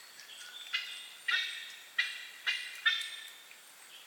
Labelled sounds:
White-bellied Sea Eagle (Haliaeetus leucogaster)
- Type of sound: call
- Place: Penang Island, Penang NP, Malaysia
- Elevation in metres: 320
- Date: 2020-02-12 7:30
- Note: rain forest, near the nest